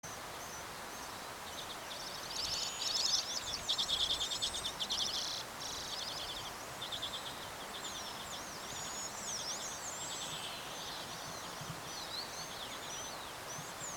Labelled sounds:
Common Redpoll (Acanthis flammea)
- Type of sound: flight call, song
- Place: Momskiy Natsional'nyy Ulus, Sakha Republic, Russian Federation
- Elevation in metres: 480
- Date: 2021-06-14 08:30